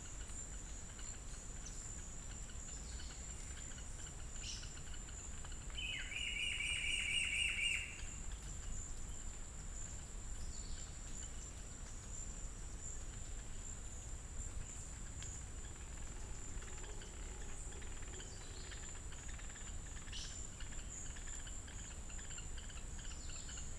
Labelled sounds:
Plain-brown Woodcreeper (Dendrocincla fuliginosa)
- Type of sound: song